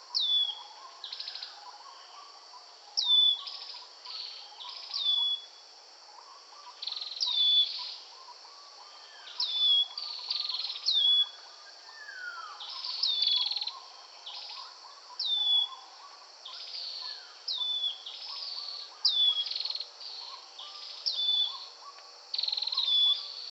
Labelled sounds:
Dark-necked Tailorbird (Orthotomus atrogularis)
- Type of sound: song